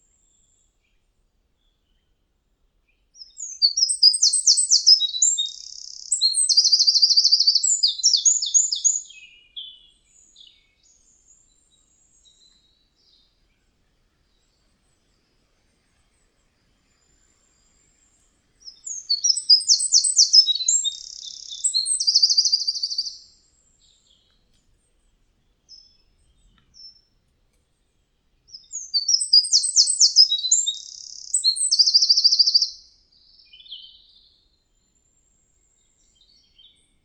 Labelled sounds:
Eurasian Wren (Troglodytes troglodytes)
- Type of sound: song